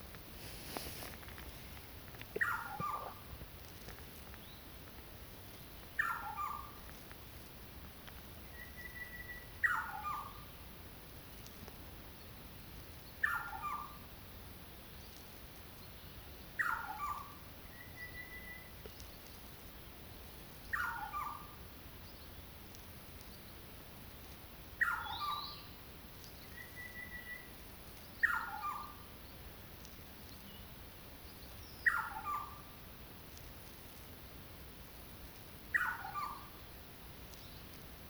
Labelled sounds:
Black-necklaced Scimitar Babbler (Erythrogenys erythrocnemis)
- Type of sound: song